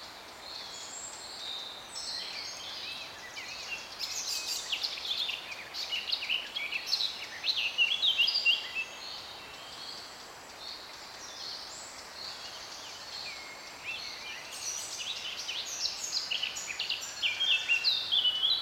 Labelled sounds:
Eurasian Blackcap (Sylvia atricapilla)
- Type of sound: song